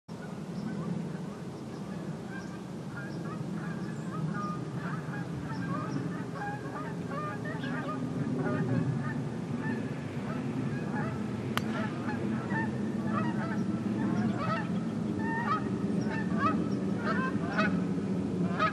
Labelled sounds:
Canada Goose (Branta canadensis)
- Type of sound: flight call
- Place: Glen Cove, Nassau, New York, United States
- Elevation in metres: 0
- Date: 2014-11-25 16:30